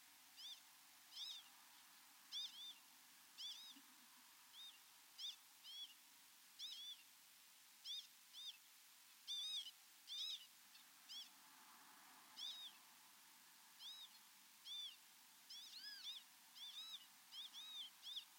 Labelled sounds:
Northern Lapwing (Vanellus vanellus)
- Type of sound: alarm call